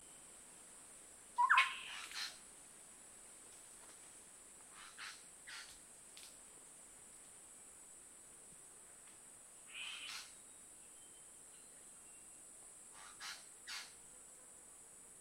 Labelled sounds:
Yellow-crowned Gonolek (Laniarius barbarus)
- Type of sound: call, song
- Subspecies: barbarus
- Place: Parc National de la Comoé, Comoé river., Ivory Coast
- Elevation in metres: 220
- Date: 2016-05-02 12:00
- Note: A duet at the beginning of the recording